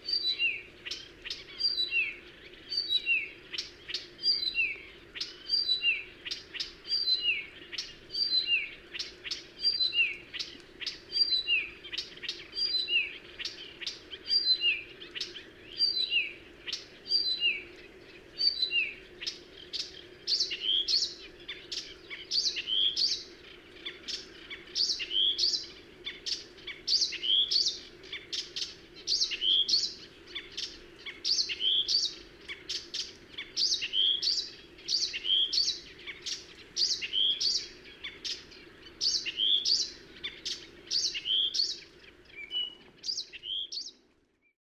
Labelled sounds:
Blyth's Reed Warbler (Acrocephalus dumetorum)
- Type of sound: song